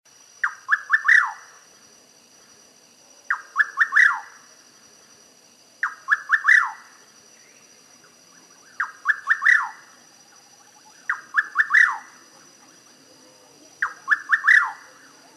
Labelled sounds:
Rufous Nightjar (Antrostomus rufus)
- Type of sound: song
- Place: Guacuri, Itupeva, São Paulo, Brazil
- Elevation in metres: 800
- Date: 2017-10-10 01:30
- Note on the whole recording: DCB 738-8B, mechanical sounds at 0:30, probably emitted by the wings when the bird was startled, given that a growl was emitted simultaneously